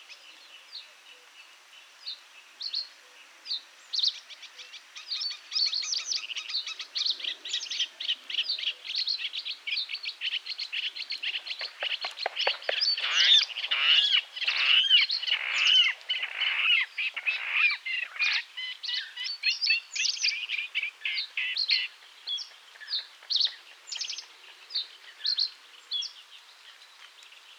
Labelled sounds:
Water Rail (Rallus aquaticus)